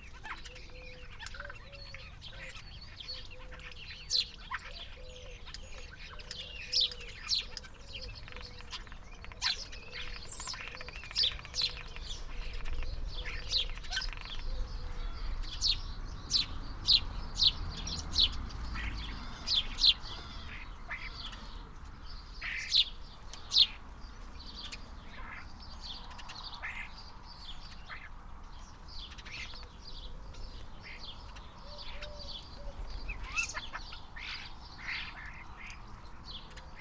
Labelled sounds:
Common Starling (Sturnus vulgaris)